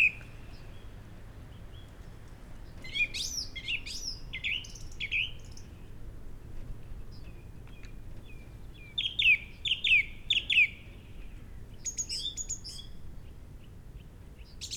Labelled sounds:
Song Thrush (Turdus philomelos)
- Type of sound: song